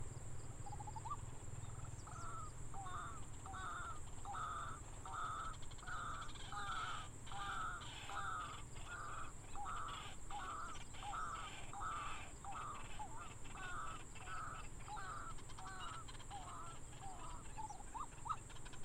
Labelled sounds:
White-breasted Waterhen (Amaurornis phoenicurus)
- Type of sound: call, duet
- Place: Tambon Tha Ton, Amphoe Mae Ai, Chang Wat Chiang Mai, Thailand
- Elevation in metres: 460
- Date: 2023-11-08 15:00